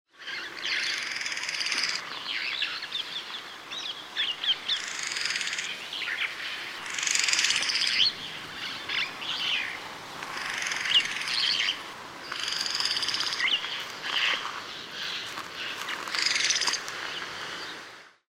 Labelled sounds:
Yellow-billed Oxpecker (Buphagus africanus)
- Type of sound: call
- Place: Tendaba, Kiang Central, Lower River, Gambia
- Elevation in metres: 20
- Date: 2018-06-21 18:00